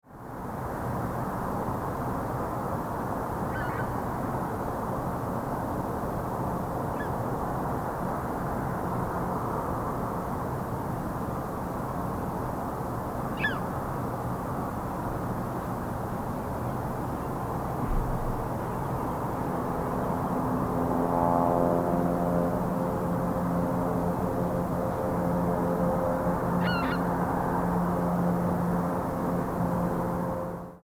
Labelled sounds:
Greater White-fronted Goose (Anser albifrons)
- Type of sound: nocturnal flight call
- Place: Helsinki, Helsinki, Uusimaa, Finland
- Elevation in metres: 40
- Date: 2019-10-20 05:03